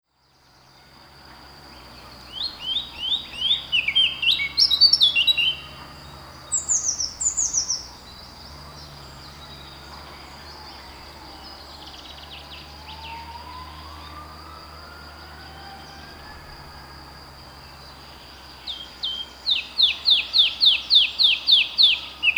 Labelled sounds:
Eurasian Blackcap (Sylvia atricapilla)
- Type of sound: song, leiern song
- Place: Naturpark Stromberg-Heuchelberg, Baden-Württemberg, Germany
- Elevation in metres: 400
- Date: 2015-05-11